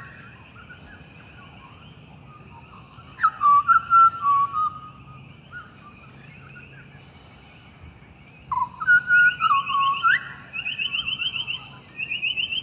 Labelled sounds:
Pied Butcherbird (Cracticus nigrogularis)